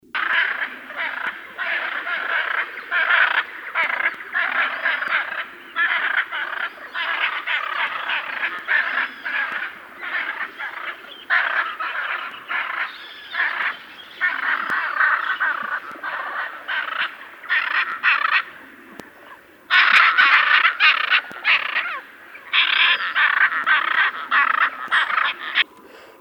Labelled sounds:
Hyacinth Macaw (Anodorhynchus hyacinthinus)
- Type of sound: call
- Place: Aquidauana, MS. Fazenda Aguapé, Brazil
- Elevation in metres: 130
- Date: 2004-07-12 06:05
- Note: Cerrado, heavily grazed by cattle, and pastureland - pair, some distance away, at top of tree